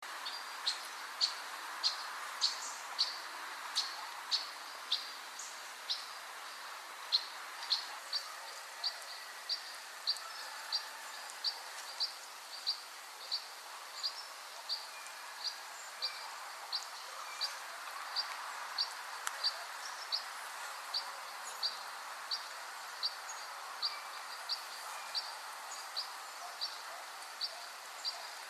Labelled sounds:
European Pied Flycatcher (Ficedula hypoleuca)
- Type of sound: call
- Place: Briteiros (Santo Estêvão), Guimarães, Braga, Portugal
- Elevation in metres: 130
- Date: 2019-09-14 12:06